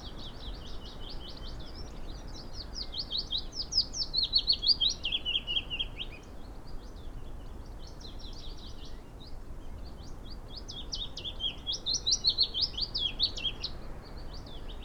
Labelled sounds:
Willow Warbler (Phylloscopus trochilus)
- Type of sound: song